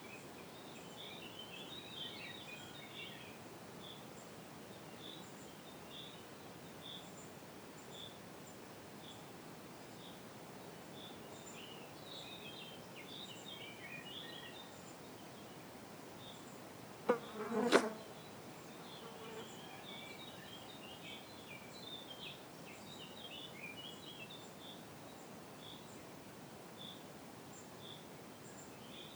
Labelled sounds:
Spotted Flycatcher (Muscicapa striata)